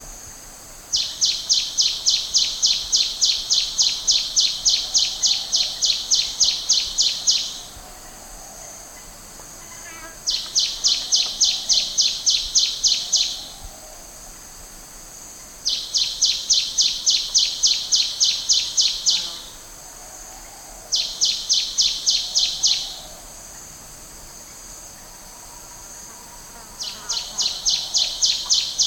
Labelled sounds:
Rufescent Prinia (Prinia rufescens)
- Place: Huai Kha Khaeng Wildlife Sanctuary, Nakhon Sawan, Thailand
- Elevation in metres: 220
- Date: 2020-09-17 08:00